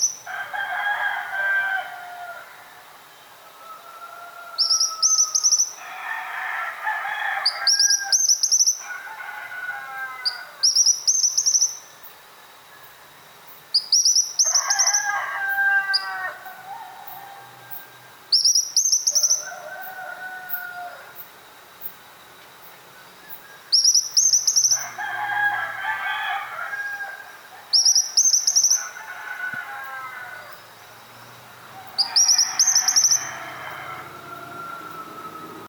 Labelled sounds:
Tropical Kingbird (Tyrannus melancholicus)
- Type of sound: song